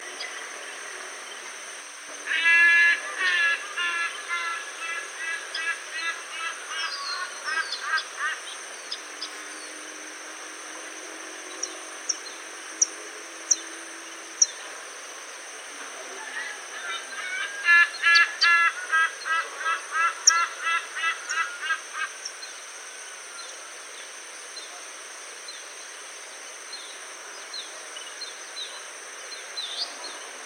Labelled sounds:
Trumpeter Hornbill (Bycanistes bucinator)
- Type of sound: call, flight call
- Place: Mullers Mountain Lodge, Lushoto, Tanga Region, Tanzania
- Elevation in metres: 1600
- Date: 2018-12-17 12:00
- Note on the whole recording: H5 Telinga MK2